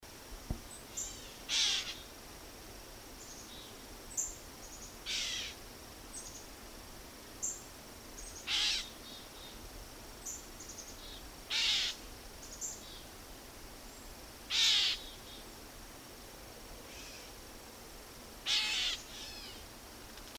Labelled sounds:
Grey Catbird (Dumetella carolinensis)
- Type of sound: call
- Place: Bald Mountain Park, North RA, Oakland County, MI, United States
- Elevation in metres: 280
- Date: 2015-08-25 09:00
- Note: Editing: Cleaned below 0.1kHz, some amplification. Equipment: Olympus WS-822 digital recorder with Audio-technica ATR 6550 shotgun